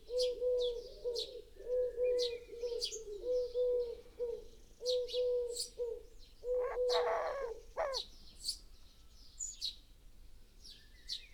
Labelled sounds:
Eurasian Collared Dove (Streptopelia decaocto)